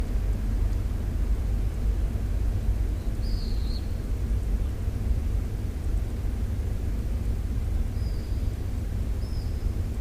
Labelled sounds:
Pallid Swift (Apus pallidus)
- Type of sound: call, flight call
- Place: São Nicolau (near Lisboa), Lisbon, Lisboa, Portugal
- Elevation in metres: 10
- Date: 2022-04-26 01:37